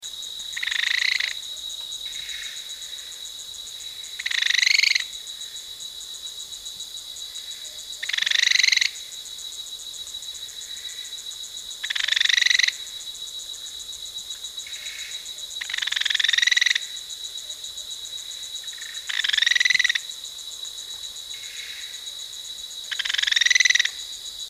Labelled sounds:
White-eyed Tody-Tyrant (Hemitriccus zosterops)
- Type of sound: call?
- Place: Yasuní Research Station, Parque Nacional Yasuní, Orellana, Ecuador
- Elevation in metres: 250
- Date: 2010-08-23 11:00